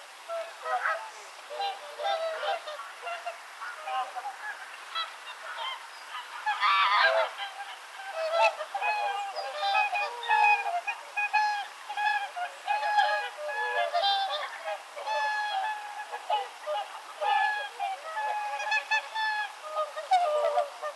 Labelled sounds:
Whooper Swan (Cygnus cygnus)